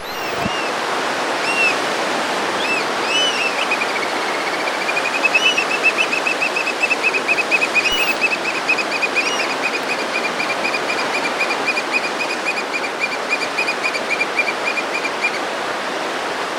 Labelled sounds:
Black Oystercatcher (Haematopus bachmani)
- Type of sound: call
- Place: Montaña de Oro State Park, San Luis Obispo County, California, United States
- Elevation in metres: 0
- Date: 2018-11-11 12:15
- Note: Four black oystercatchers recorded at a range of about 15 meters from the Bluff Trail. Loud surf and wind are also audible. Equipment: Sony PCM-M10 recorder and a Sennheiser MKE-400 short shotgun microphone. Edits: trimmed